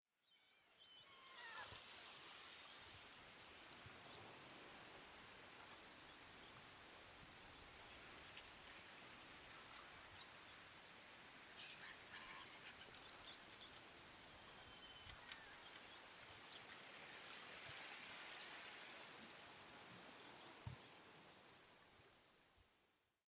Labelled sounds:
Meadow Pipit (Anthus pratensis)
- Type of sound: flight call
- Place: Sentina Natural Regional Reserve, San Benedetto del Tronto, AP, Italy
- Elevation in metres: 0
- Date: 2017-11-06 10:30
- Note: Single bird flying along the seashore